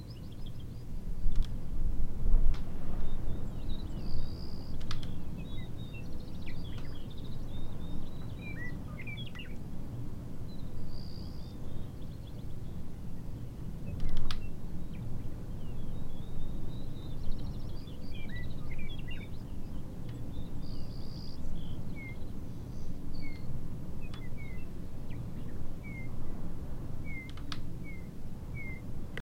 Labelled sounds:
Vesper Sparrow (Pooecetes gramineus)
- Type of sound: song